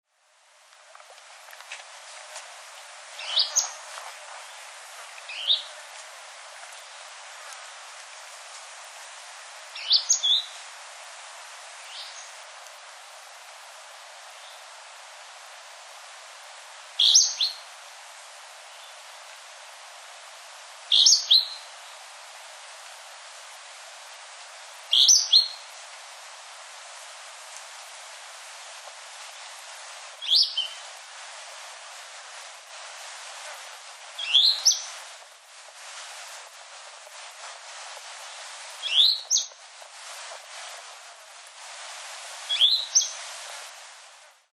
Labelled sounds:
Micronesian Myzomela (Myzomela rubratra)
- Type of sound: call
- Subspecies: asuncionis
- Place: Alamagan, Micronesia
- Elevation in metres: 90
- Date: 2010-05-23 00:00